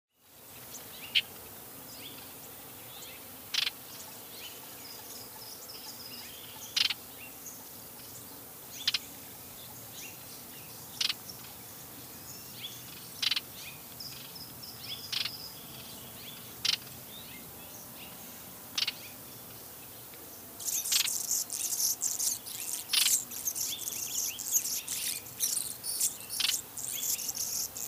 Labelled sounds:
Hooded Oriole (Icterus cucullatus)
- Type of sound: call, flight call
- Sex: female
- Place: Otay Lakes, San Diego Co., California, United States
- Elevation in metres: 140
- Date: 2015-05-03 08:15
- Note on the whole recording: perched on bush, at 1:39.5 she called in flight, she flew high in distant tree to join at least one other Hooded Oriole